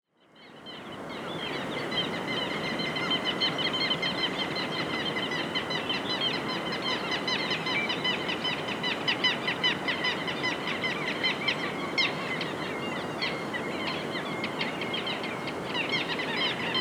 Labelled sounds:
Little Gull (Hydrocoloeus minutus)
- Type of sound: call
- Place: Storsjödeltat, Ljungdalen Jämtland, Sweden
- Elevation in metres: 550
- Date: 2022-06-02 03:30